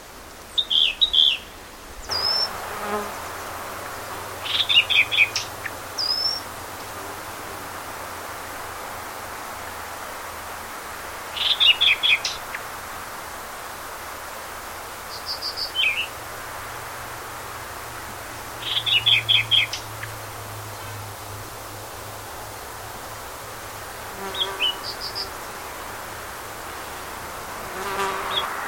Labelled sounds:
Firethroat (Calliope pectardens)